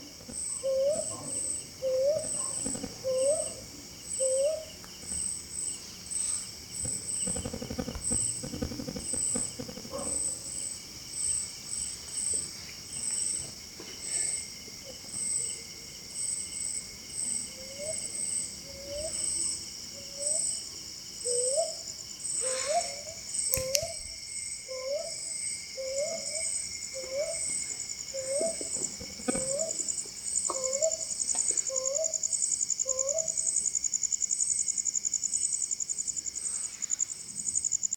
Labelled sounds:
Brown Hawk-Owl (Ninox scutulata)
- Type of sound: call